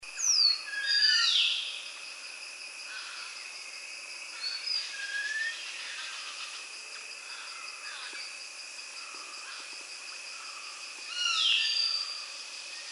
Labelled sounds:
Southern Hill Myna (Gracula indica)